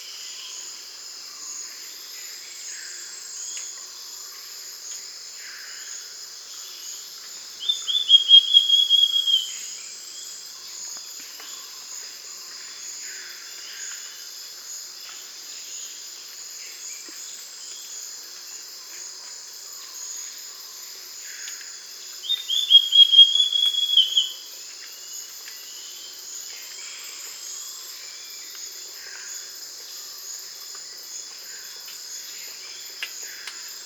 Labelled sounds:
Amazonian Grosbeak (Cyanoloxia rothschildii)
- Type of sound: song